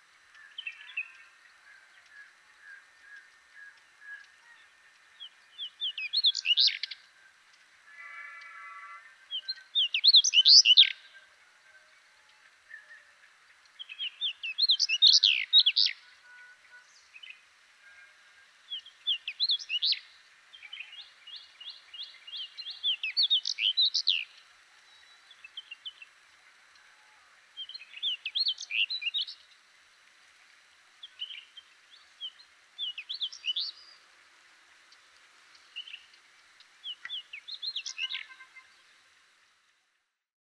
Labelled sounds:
Pied Bush Chat (Saxicola caprata)
- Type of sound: song